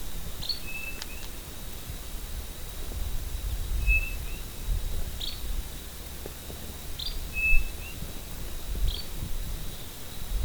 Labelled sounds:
White-bellied Nothura (Nothura boraquira)
- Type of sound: call, song
- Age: adult
- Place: Itinga, Minas Gerais, Brazil
- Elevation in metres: 340
- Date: 2022-10-28 09:01
- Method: in the hand